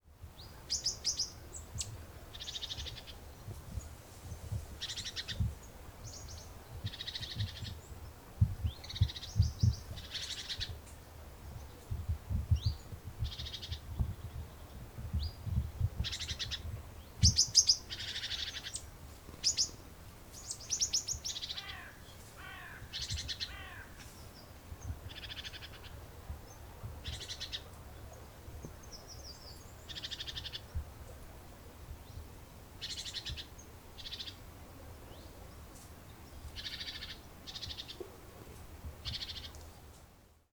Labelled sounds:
Great Tit (Parus major)
- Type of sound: alarm call, call
- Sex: female, male
- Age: adult
- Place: Capodimonte, Province of Viterbo, Lazio, Italy
- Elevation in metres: 300
- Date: 2022-12-29 12:00